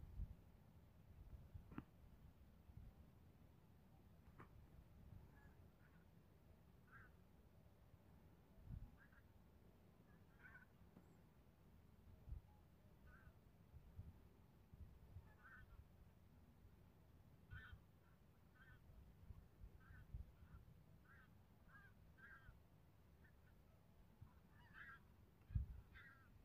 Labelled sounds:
Tundra Bean Goose (Anser serrirostris)
- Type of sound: call
- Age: adult
- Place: Celle (near Bergen), Niedersachsen, Germany
- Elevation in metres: 80
- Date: 2019-12-24 11:30